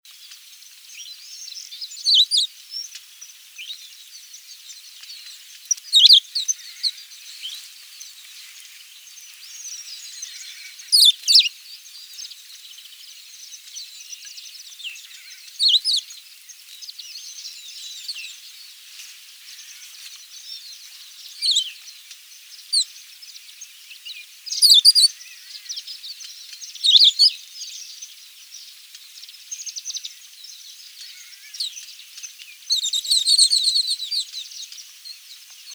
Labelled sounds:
Reunion Grey White-eye (Zosterops borbonicus)
- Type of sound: song
- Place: La Roche Ecrite Nature Reserve, Réunion, France
- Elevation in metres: 1500
- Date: 2012-11-23